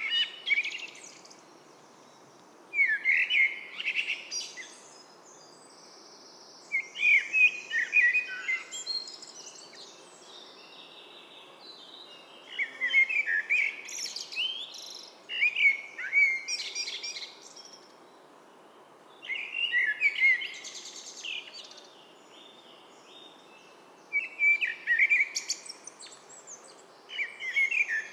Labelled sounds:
Common Blackbird (Turdus merula)
- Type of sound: song